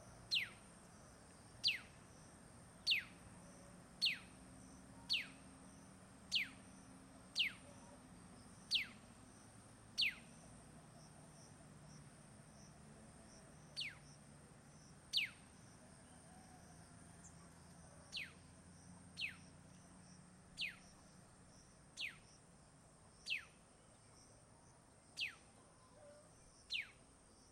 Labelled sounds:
Black-backed Puffback (Dryoscopus cubla)
- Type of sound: song
- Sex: female, male
- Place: UNEP Nature Trail In Gigiri UN Complex, Nairobi, Kenya
- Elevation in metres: 1700
- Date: 2014-11-25 16:00